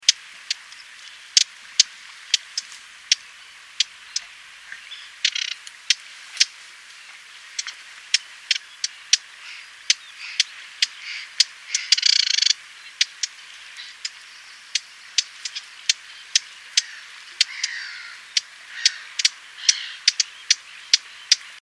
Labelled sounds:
Lesser Whitethroat (Curruca curruca)
- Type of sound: alarm call
- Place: Fågelsundet, Tierp Municipality, Uppsala län, Sweden
- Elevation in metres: 0
- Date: 2022-05-15 14:30